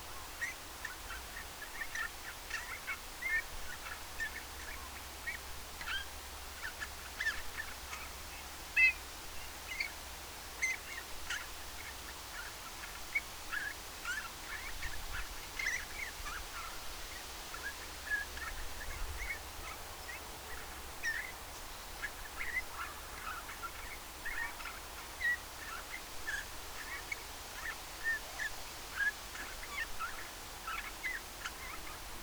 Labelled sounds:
Eurasian Bullfinch (Pyrrhula pyrrhula)